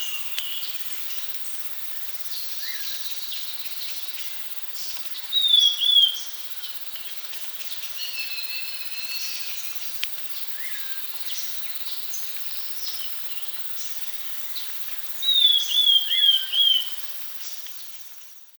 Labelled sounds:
Chestnut-crowned Becard (Pachyramphus castaneus)
- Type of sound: song